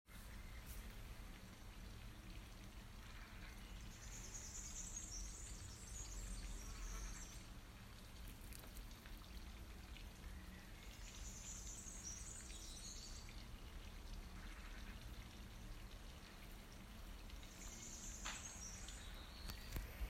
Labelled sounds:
European Serin (Serinus serinus)
- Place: Garden, Poland
- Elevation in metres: 143
- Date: 2022-06-15 18:30
- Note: Bird was sitting on the house's roof. It was in the distance, but it was light brown with cream belly. It was small